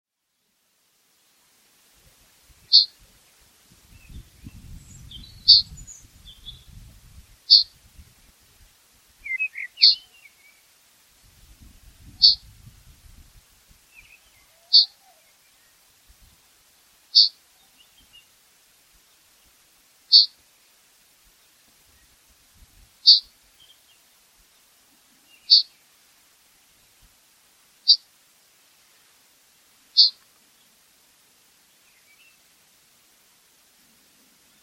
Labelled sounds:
Yellowhammer (Emberiza citrinella)
- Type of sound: call
- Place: Bunay, Koprivshtitsa, Sofia Province, Bulgaria
- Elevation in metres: 1400
- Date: 2017-04-26 17:00